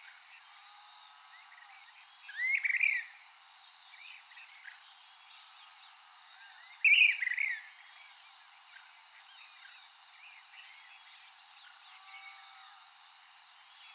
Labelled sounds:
Brown-crested Flycatcher (Myiarchus tyrannulus)
- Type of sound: dawn song